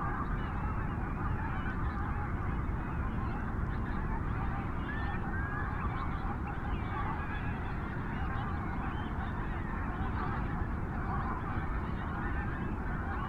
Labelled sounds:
Pink-footed Goose (Anser brachyrhynchus)